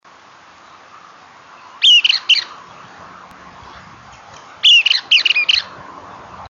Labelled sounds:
Lesser Wagtail-Tyrant (Stigmatura napensis)
- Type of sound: call
- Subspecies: bahiae
- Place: Petrolina, Pernambuco State, Brazil
- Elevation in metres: 300
- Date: 2004-09-12 08:00